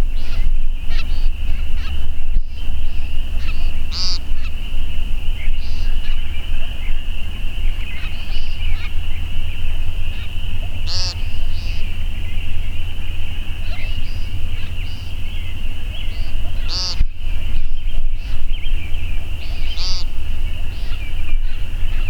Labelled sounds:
American Woodcock (Scolopax minor)